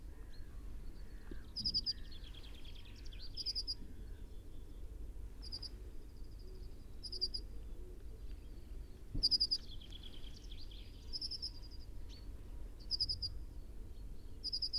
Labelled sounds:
Dunnock (Prunella modularis)
- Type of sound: call
- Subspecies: occidentalis
- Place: Ryedale District (near Helperthorpe), North Yorkshire, England, United Kingdom
- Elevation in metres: 80
- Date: 2018-03-20 06:05